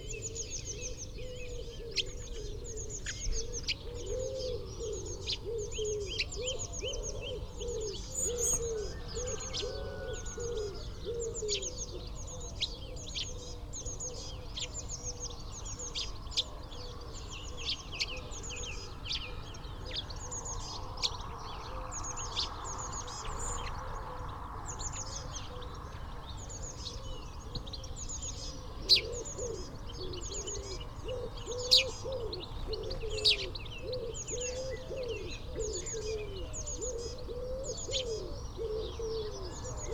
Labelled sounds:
Eurasian Tree Sparrow (Passer montanus)
- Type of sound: call